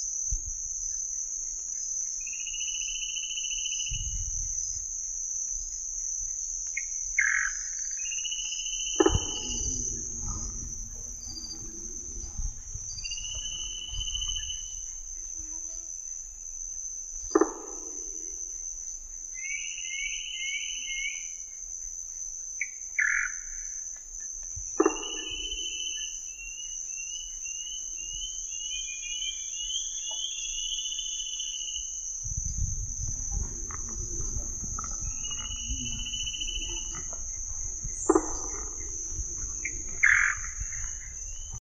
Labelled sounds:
Red-necked Woodpecker (Campephilus rubricollis)
- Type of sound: drumming